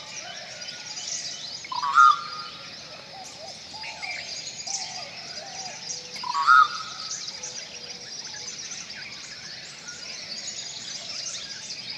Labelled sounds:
Rufous Treepie (Dendrocitta vagabunda)
- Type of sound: song